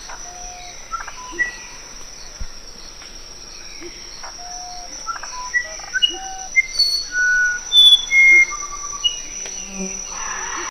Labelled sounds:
Musician Wren (Cyphorhinus arada)
- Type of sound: song